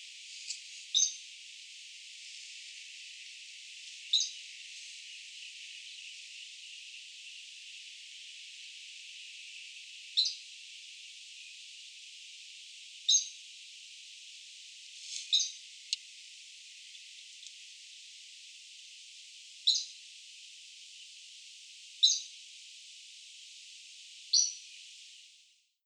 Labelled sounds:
Plumbeous Rail (Pardirallus sanguinolentus)
- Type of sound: begging call